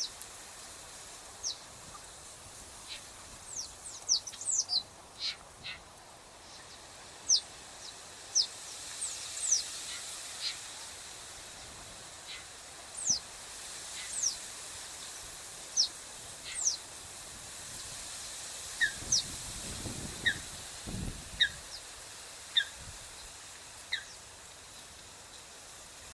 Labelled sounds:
Black-headed Weaver (Ploceus melanocephalus)
- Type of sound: call